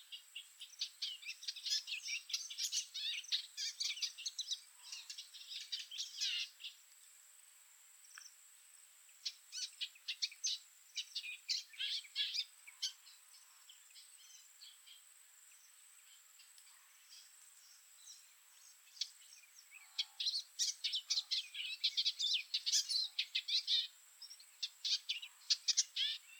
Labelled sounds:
Western Olivaceous Warbler (Iduna opaca)
- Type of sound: song